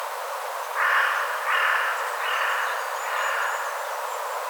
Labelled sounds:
Carrion Crow (Corvus corone)
- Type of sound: call
- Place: Baikal Ringing Station, Tankhoy, Irkutsk, Russian Federation
- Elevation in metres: 440
- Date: 2018-05-19 17:48